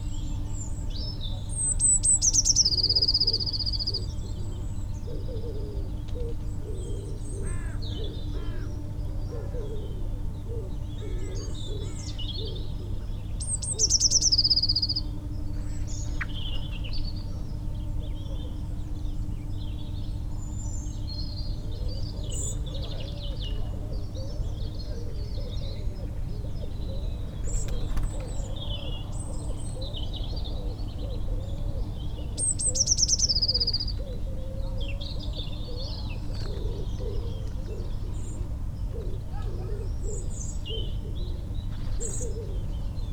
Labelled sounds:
Eurasian Blue Tit (Cyanistes caeruleus)
- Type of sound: call, song
- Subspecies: obscurus
- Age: adult
- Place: Ryedale District, (nearHelperthorpe) North Yorkshire, England, United Kingdom
- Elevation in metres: 80
- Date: 2022-01-22 07:29
- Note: Blue tit song ... call ... xlr sass to Zoom H5 ... unattended time edited extended recording ... background noise